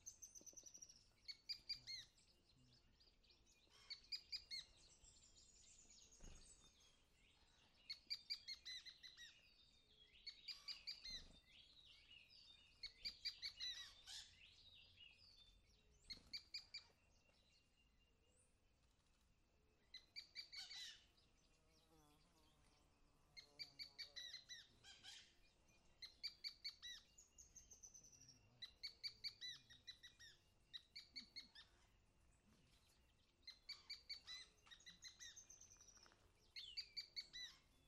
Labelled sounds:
Rusty-headed Spinetail (Synallaxis fuscorufa)
- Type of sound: song